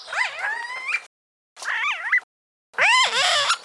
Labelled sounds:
Smooth-billed Ani (Crotophaga ani)
- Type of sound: appeasement? submissive?, call
- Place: Cabo Rojo, Llanos Costa, Cabo Rojo, Puerto Rico
- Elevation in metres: 10
- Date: 2012-10-01 11:00
- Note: Whines are often produced during morning vocalizations before anis leave the communal roost. Frequently, one individual produces grunts or hoots while a bird whines in response. This calling behaviour occurs between pairs of anis outside of the roost as well. During chasing, whines are often made by non-chasing group members and appear to be directed at the group member(s) involved in chasing. Whines are also produced by the chased bird after landing, and are apparently directed toward the chasing bird